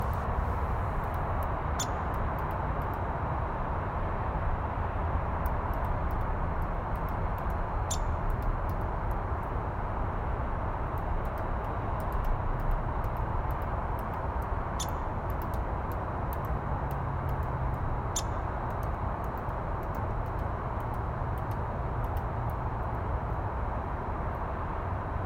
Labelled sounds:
Downy Woodpecker (Dryobates pubescens)
- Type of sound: call
- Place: University of Washington Bothell, King County, Washington, United States
- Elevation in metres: 20
- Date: 2018-12-08 16:00
- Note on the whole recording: Bird was feeding in tree as well, and the hammering sounds can be heard in the first half of the recording. Background white noise is from nearby freeway. Recorded with iPhone Voice Memos and converted to mp3. No modifications to recording